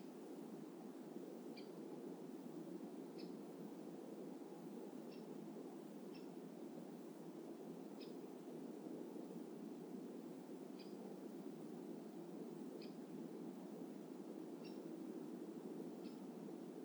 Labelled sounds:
Great Spotted Woodpecker (Dendrocopos major)
- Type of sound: alarm call